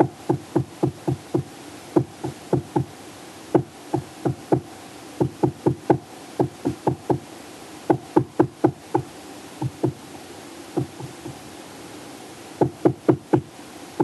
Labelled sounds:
Black Woodpecker (Dryocopus martius)
- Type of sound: drumming